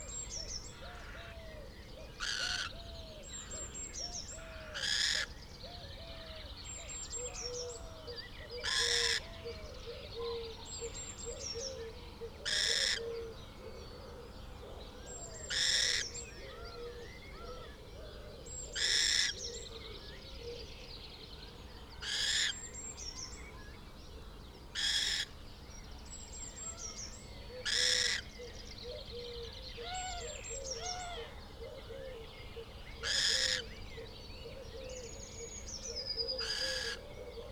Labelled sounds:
Little Owl (Athene noctua)
- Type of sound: call
- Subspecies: vidalii
- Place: Ryedale District, (near Helperthorpe), North Yorkshire, England, United Kingdom
- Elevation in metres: 70
- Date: 2019-05-02 05:06
- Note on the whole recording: Little owl call ... not filtered ... pre-amped mics in a SASS ... background noise ... taken from extended recording ... recorded close to nest site